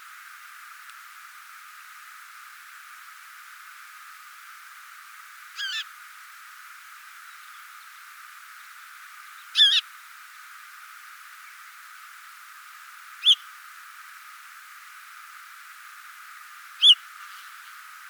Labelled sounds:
Great Rosefinch (Carpodacus rubicilla)
- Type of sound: call
- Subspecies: rubicilla
- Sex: male
- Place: bottom of Mt. Kazbek glacier, Mtskheta-Mtianeti, Georgia
- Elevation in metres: 3100
- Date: 2019-06-03 14:00
- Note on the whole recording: various calls of an adult male, taking off with calls at 1:38